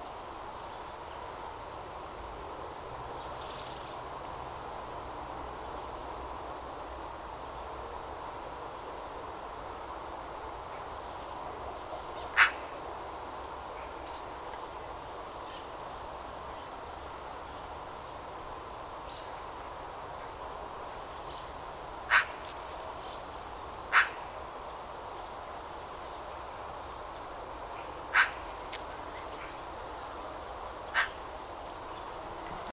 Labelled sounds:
Eurasian Magpie (Pica pica)